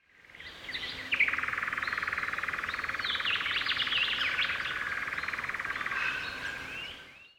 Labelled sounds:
Fuscous Honeyeater (Ptilotula fusca)
- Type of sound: call
- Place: Chiltern, Victoria, Australia
- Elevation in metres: 200
- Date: 2013-10-17 17:30